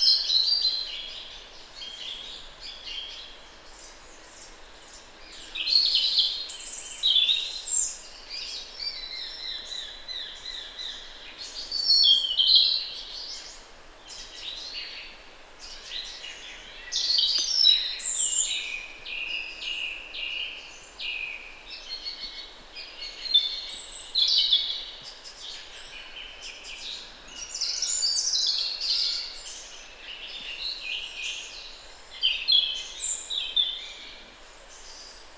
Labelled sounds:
European Robin (Erithacus rubecula)
- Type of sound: song